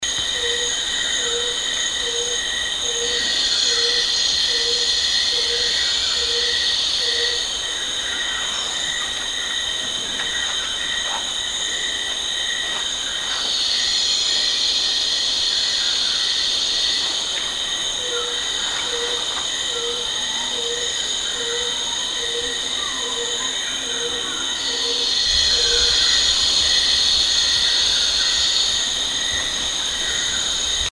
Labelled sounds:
Hairy-breasted Barbet (Tricholaema hirsuta)
- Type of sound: song
- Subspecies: flavipunctata
- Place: Korup National Park, Cameroon
- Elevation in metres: 100
- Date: 2012-03-29